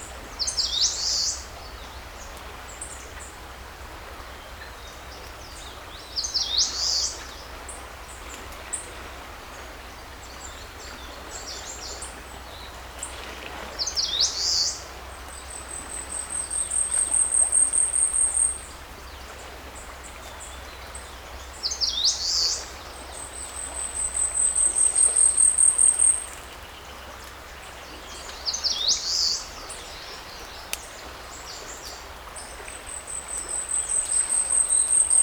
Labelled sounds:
Asian Stubtail (Urosphena squameiceps)
- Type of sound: song